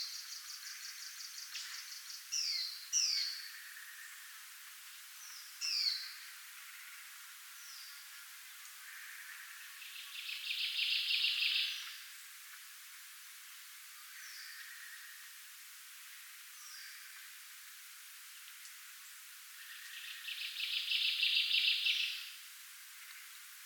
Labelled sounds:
Evergreen Forest Warbler (Bradypterus lopezi)
- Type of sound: song